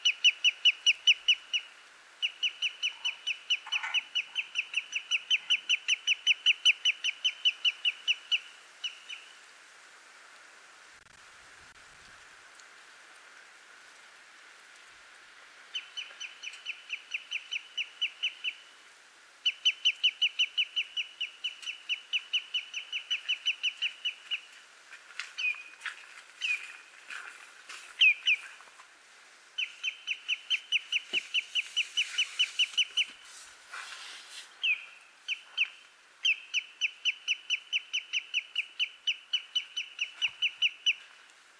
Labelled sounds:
Common Greenshank (Tringa nebularia)
- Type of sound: alarm call